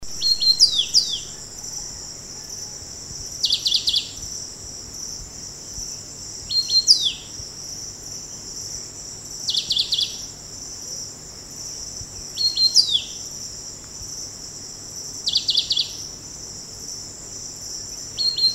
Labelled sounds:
African Pied Wagtail (Motacilla aguimp)
- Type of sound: song
- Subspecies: vidua
- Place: Hans Botel Cottage, Kakum, Ghana
- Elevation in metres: 100
- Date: 2010-03-04
- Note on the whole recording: Song from the resident bird at Hans Botel Cottage singing from the roof of the adjacent building